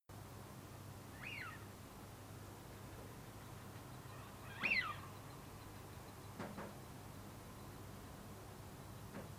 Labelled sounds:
Eurasian Wigeon (Mareca penelope)
- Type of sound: nocturnal flight call
- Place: Dalfsen, Pleijendal (near Dalfsen), Dalfsen, Overijssel, Netherlands
- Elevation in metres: 10
- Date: 2019-09-19 00:16
- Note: nocmig recording from the backyard